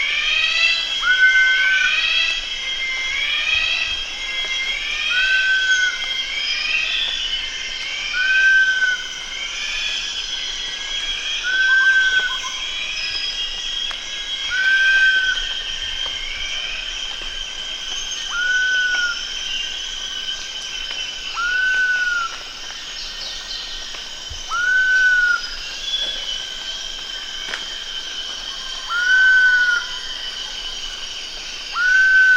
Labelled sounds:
Giant Pitta (Hydrornis caeruleus)
- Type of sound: song